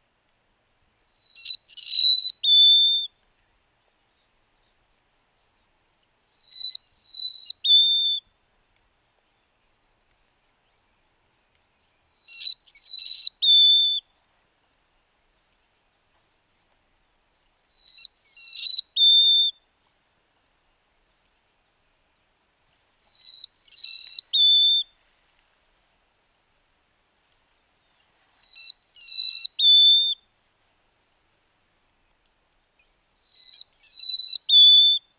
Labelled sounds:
Buff-breasted Mountain Tanager (Dubusia taeniata)
- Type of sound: song